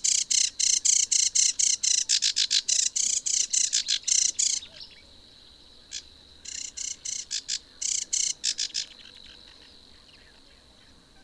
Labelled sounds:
Sedge Warbler (Acrocephalus schoenobaenus)
- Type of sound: song